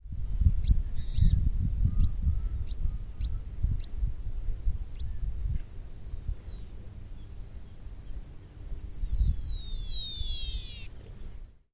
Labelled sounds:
Yellowish Pipit (Anthus lutescens)
- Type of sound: call, song
- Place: Puerto Olivares, Cordillera, Paraguay
- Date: 2023-06-27 09:30